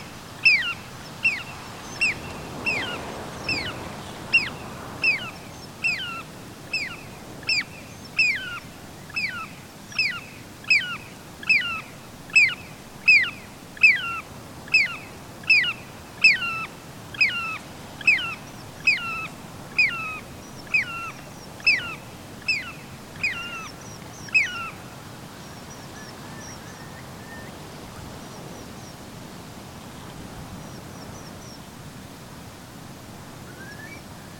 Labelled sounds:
Eurasian Oystercatcher (Haematopus ostralegus)
- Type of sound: call